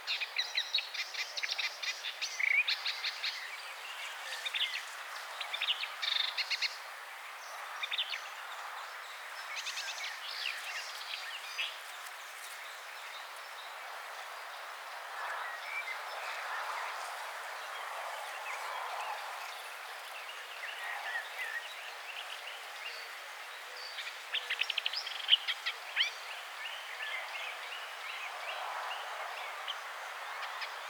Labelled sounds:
Marsh Warbler (Acrocephalus palustris)
- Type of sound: song